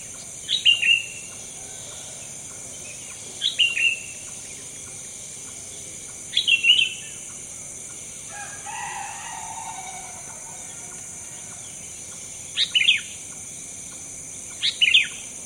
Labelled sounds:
Sooty-headed Bulbul (Pycnonotus aurigaster)
- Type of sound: song